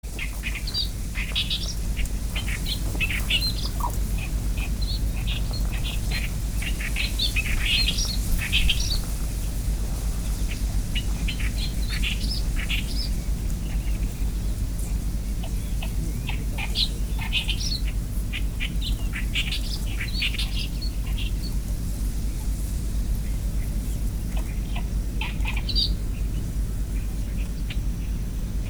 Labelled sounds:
Clamorous Reed Warbler (Acrocephalus stentoreus)
- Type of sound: song
- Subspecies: brunnescens
- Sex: male
- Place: Karaulbazar District, Bukhara Province, Uzbekistan
- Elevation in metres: 220
- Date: 2014-05-09 07:00